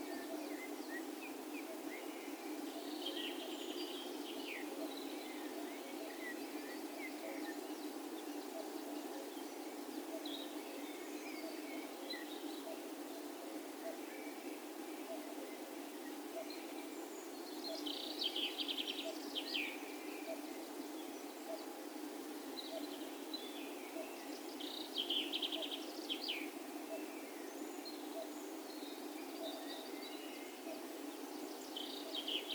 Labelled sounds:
European Robin (Erithacus rubecula)
- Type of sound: song